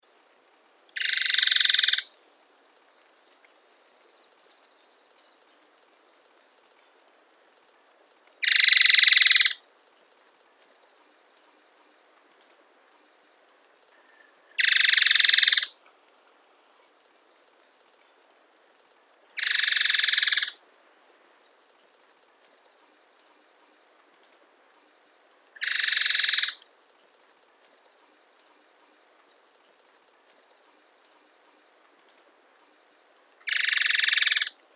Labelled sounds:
Trilling Tapaculo (Scytalopus parvirostris)
- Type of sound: call
- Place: Paty Trail, Huanuco, Peru
- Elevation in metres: 2400
- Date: 2009-12-09 08:00